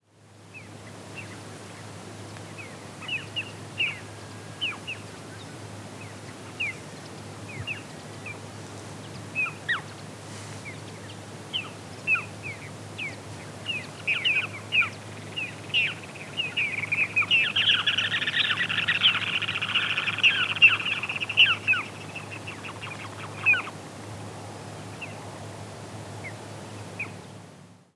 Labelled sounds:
Ruddy Turnstone (Arenaria interpres)
- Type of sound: call
- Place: Salinas da Ribeira do Almargem, Tavira, Faro, Portugal
- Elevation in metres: 0
- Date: 2022-02-06 18:01